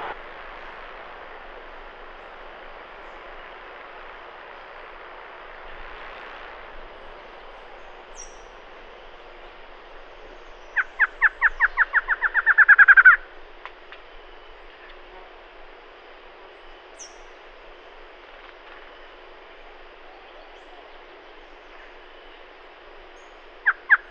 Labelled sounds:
Bar-crested Antshrike (Thamnophilus multistriatus)
- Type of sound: song